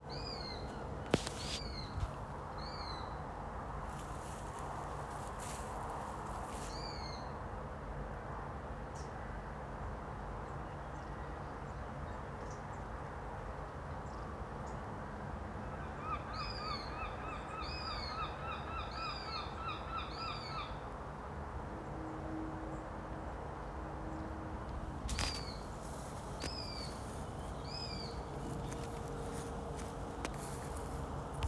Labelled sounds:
Eurasian Sparrowhawk (Accipiter nisus)
- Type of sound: begging call
- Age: juvenile
- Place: Highbridge CP (near Highbridge), Somerset, England, United Kingdom
- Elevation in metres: 10
- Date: 2023-07-28 10:15
- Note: Begging juvenile heard & seen near fishing lakes